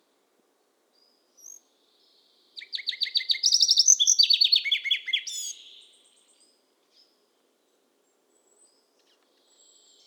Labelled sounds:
Taiga Flycatcher (Ficedula albicilla)
- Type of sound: alarm call, call, song
- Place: Slyudyansky District, Irkutskaya oblast, Russian Federation
- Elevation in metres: 500
- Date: 2019-06-27 05:00